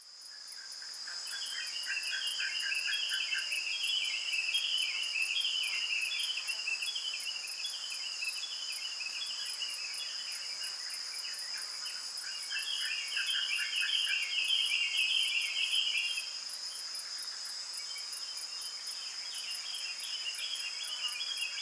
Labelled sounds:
Grey Longbill (Macrosphenus concolor)
- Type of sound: song
- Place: Parc National de la Forêt du Banco, Abidjan, Ivory Coast
- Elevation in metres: 30
- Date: 2019-11-24 10:30